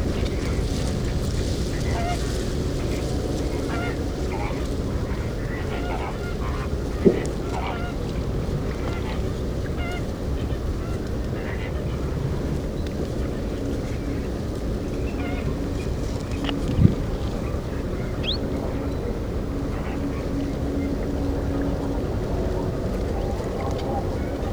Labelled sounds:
Greater Flamingo (Phoenicopterus roseus)
- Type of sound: call